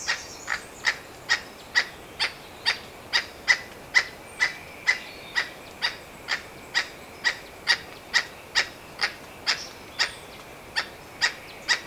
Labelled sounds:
White-throated Toucanet (Aulacorhynchus albivitta)